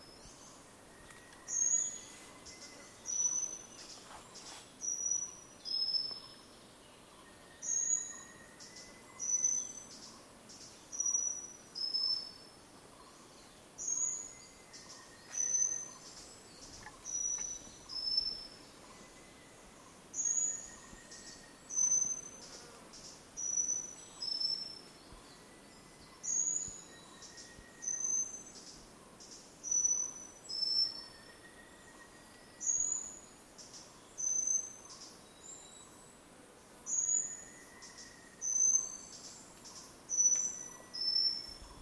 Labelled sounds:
Pygmy Cupwing (Pnoepyga pusilla)
- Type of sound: song
- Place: Mount Kerinci, West Sumatra, Sumatra, Indonesia
- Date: 2014-06-17